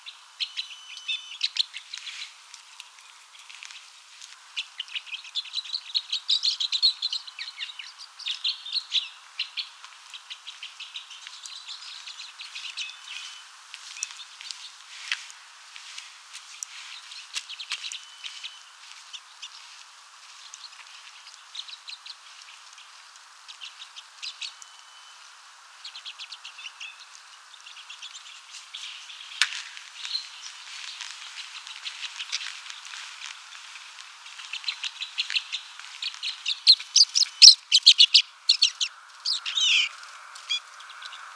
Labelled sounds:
Two-barred Crossbill (Loxia leucoptera)
- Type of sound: call
- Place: Guleng, Håkøya, Tromsø, Troms, Norway
- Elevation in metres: 0
- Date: 2019-10-15 12:30
- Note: Zoom F4 Telinga MK2 parabola, ab 40 birds in the spruce trees feeding